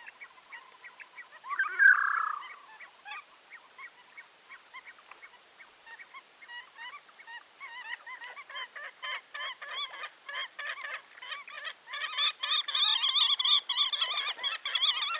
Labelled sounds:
Hooded Grebe (Podiceps gallardoi)